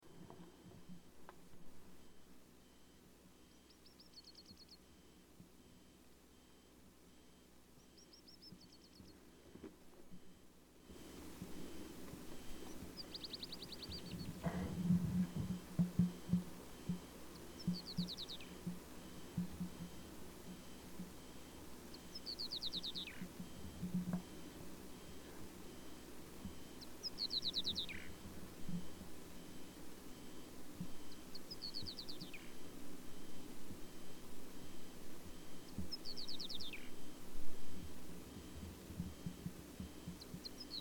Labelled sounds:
Hume's Short-toed Lark (Calandrella acutirostris)
- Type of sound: song
- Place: Yakawlang, Bamiyan, Afghanistan
- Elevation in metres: 2900
- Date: 2008-06-11 07:00
- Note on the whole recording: good parts of recording towards last third